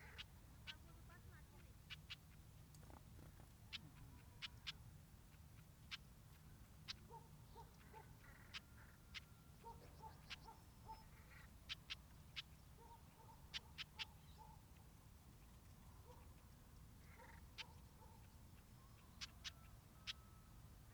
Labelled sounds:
Booted Warbler (Iduna caligata)
- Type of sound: alarm call